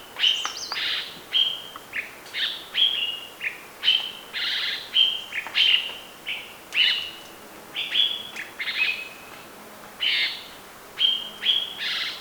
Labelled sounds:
Ashy Bulbul (Hemixos flavala)
- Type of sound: song